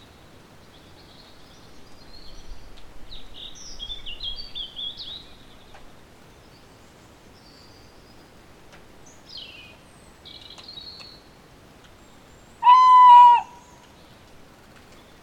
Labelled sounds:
Tawny Owl (Strix aluco)
- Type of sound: song